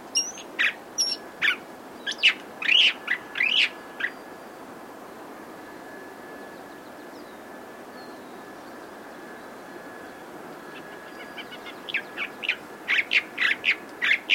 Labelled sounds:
California Thrasher (Toxostoma redivivum)
- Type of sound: song